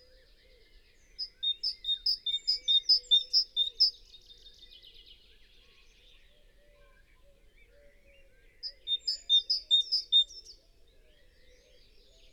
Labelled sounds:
Great Tit (Parus major)
- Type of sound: song